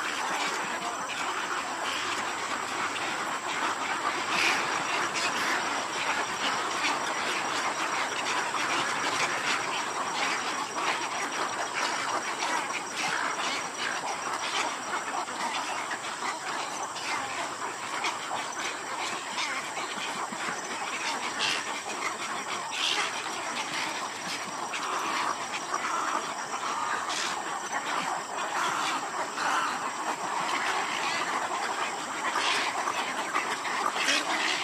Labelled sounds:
Western Cattle Egret (Bubulcus ibis)
- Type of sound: call